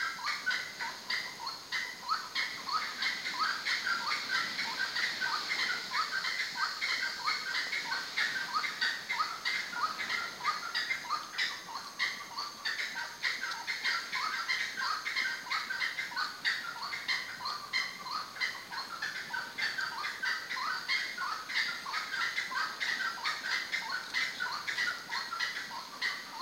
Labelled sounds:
Brown Wood Rail (Aramides wolfi)
- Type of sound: song